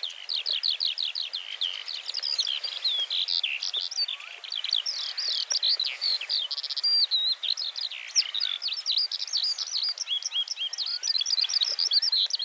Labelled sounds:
Eurasian Skylark (Alauda arvensis)
- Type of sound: song